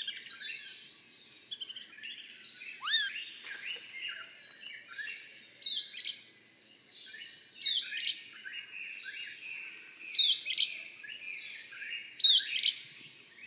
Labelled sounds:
Sulphur-bellied Flycatcher (Myiodynastes luteiventris)
- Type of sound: dawn song